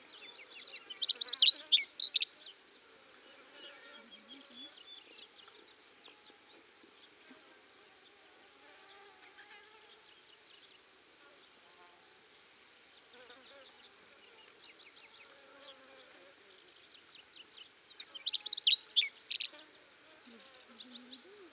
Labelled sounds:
Chestnut-eared Bunting (Emberiza fucata)
- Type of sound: song
- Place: Torma Lake, Buryatia, Russian Federation
- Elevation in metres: 550
- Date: 2019-06-24 10:30